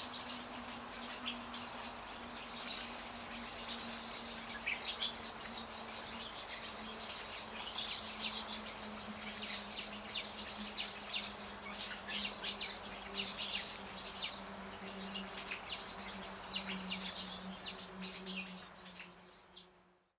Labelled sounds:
Rosy Starling (Pastor roseus)